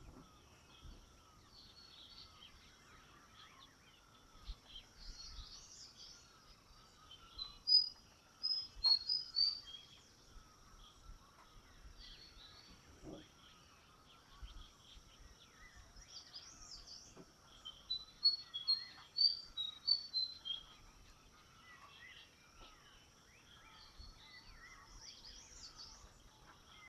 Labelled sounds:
White-throated Fantail (Rhipidura albicollis)